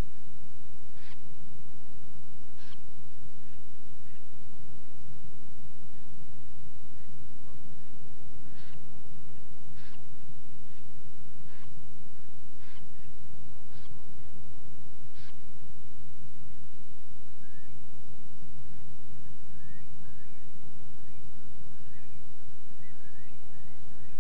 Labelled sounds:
Common Snipe (Gallinago gallinago)
- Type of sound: nocturnal flight call